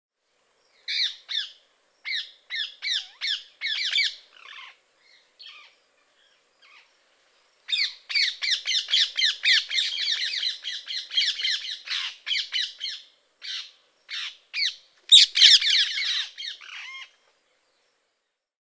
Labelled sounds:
Rose-ringed Parakeet (Psittacula krameri)
- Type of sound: call
- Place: Keoladeo National Park, Bharatpur, Rajasthan, India
- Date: 2019-04-06 16:00